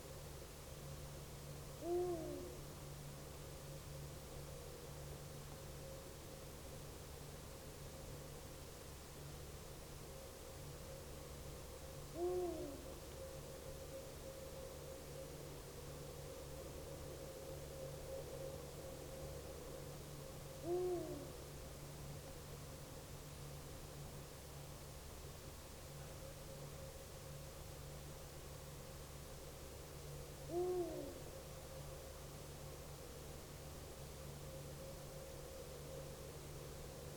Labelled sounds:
Eurasian Eagle-Owl (Bubo bubo)
- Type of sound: song
- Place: Tjele, Viborg Municipality, Central Denmark Region, Denmark
- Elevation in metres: 10
- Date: 2021-11-30 00:00